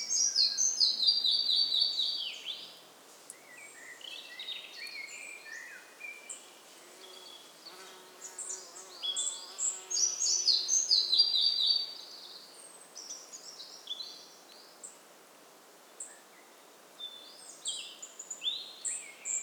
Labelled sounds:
Red-breasted Flycatcher (Ficedula parva)
- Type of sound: song